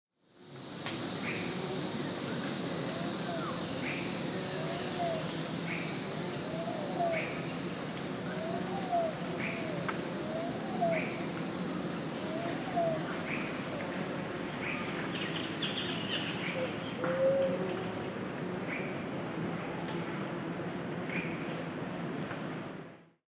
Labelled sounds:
Halmahera Cuckooshrike (Edolisoma parvulum)
- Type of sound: call
- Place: Weda, Central Halmahera, North Maluku, Indonesia
- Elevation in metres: 80
- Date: 2019-09-01 08:30
- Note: Not sure if this is Halmahera Cicadabird (Edolisoma parvulum) or Common Cicadabird (Edolisoma tenuirostre grayi) as based on currently published recordings for both taxa they both appear to have almost indistinguishable calls